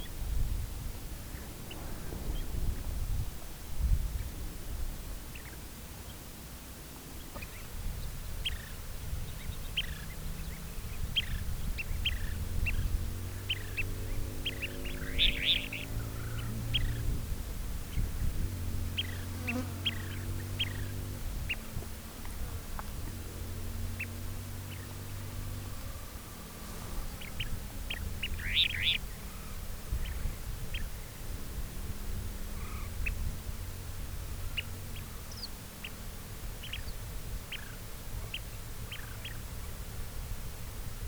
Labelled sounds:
Kentish Plover (Charadrius alexandrinus)